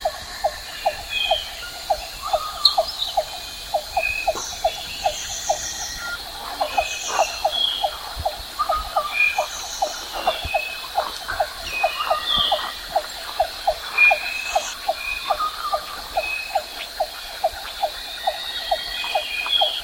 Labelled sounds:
Red-throated Barbet (Psilopogon mystacophanos)
- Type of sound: song
- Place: Bakalalan, Sarawak, Borneo, Malaysia
- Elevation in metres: 1200
- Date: 2014-11-05 07:30